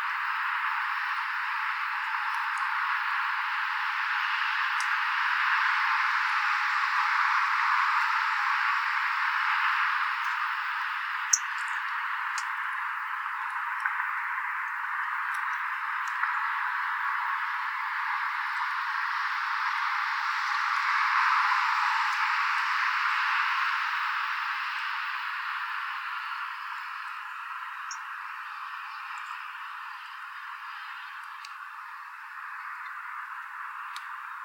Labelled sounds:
Yellowhammer (Emberiza citrinella)